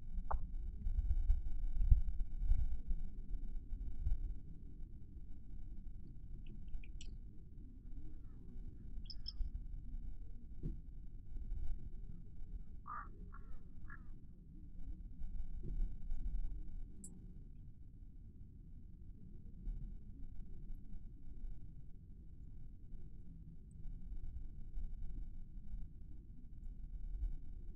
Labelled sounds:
Common Myna (Acridotheres tristis)
- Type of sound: call